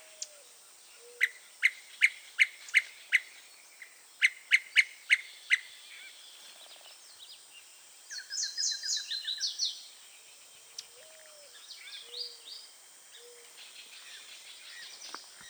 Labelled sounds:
Brown-crested Flycatcher (Myiarchus tyrannulus)